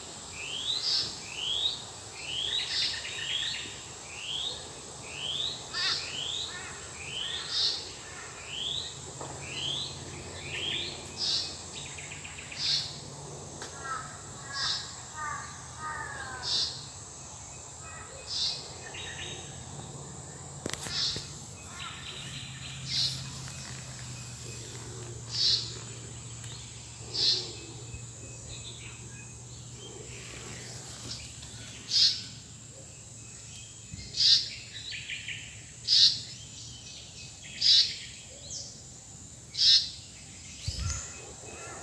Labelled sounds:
Leaden Flycatcher (Myiagra rubecula)
- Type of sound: call
- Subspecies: rubecula
- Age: adult
- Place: Bilambil Heights, New South Wales, Australia
- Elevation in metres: 0
- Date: 2020-10-21 16:21